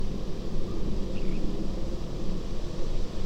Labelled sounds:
Sandwich Tern (Thalasseus sandvicensis)
- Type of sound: nocturnal flight call
- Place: Copper Lane, Meath, County Meath, Ireland
- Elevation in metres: 90
- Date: 2022-09-29 00:00